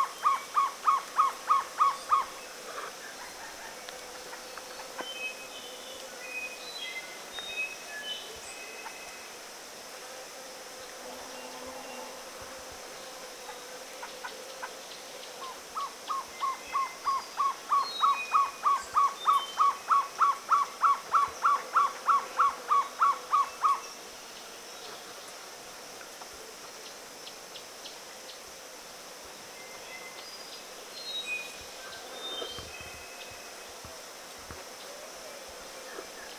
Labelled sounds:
Gartered Trogon (Trogon caligatus)
- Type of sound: song